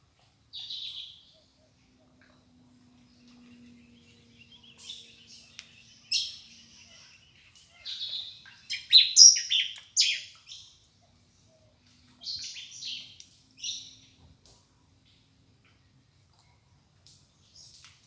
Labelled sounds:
Lemon-bellied Flyrobin (Microeca flavigaster)
- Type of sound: song
- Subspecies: flavigaster
- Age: adult
- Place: East Point, Darwin Municipality, Northern Territory, Australia
- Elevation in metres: 20
- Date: 2022-02-13 09:50
- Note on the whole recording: territorial singing